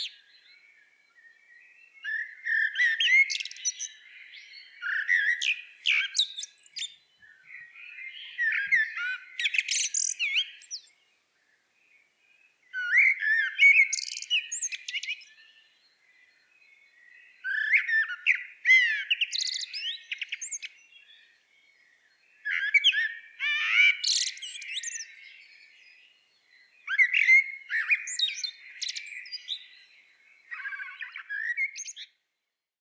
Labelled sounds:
Common Blackbird (Turdus merula)
- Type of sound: dawn song